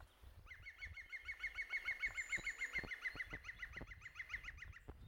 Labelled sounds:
European Green Woodpecker (Picus viridis)
- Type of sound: song
- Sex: male
- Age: adult
- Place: Rebigue, Haute-Garonne, Occitanie, France
- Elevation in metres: 280
- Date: 2020-04-19 15:00